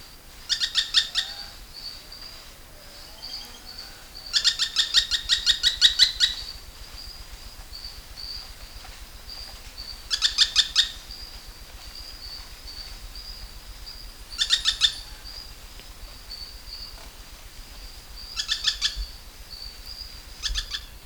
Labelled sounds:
Buff-throated Tody-Tyrant (Hemitriccus rufigularis)
- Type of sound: song